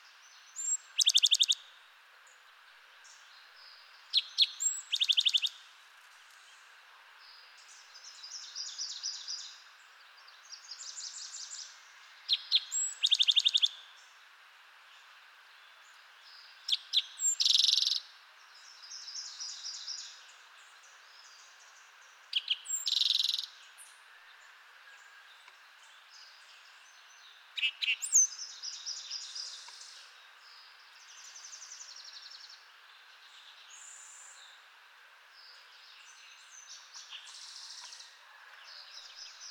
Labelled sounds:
Spotted Towhee (Pipilo maculatus)
- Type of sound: song
- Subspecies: macronyx
- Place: Magdalena Contreras (near Ciudad de México), Ciudad de México, Mexico
- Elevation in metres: 2600
- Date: 2023-02-09 08:14